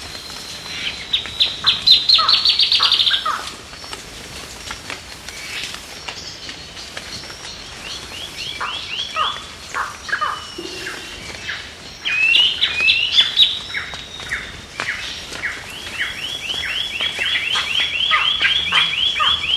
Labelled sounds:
Manu Antbird (Cercomacra manu)
- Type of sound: song